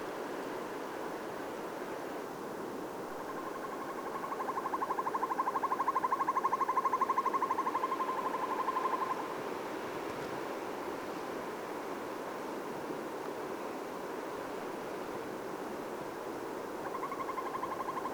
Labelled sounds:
Northern Hawk-Owl (Surnia ulula)
- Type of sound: song